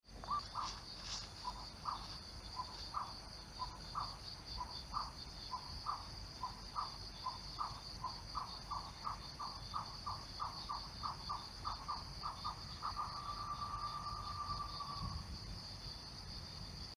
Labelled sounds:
Asian Barred Owlet (Glaucidium cuculoides)
- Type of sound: call, song
- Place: Khao Yai National Park, Nakhon Ratchasima, Thailand
- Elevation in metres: 750
- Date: 2018-07-15 22:24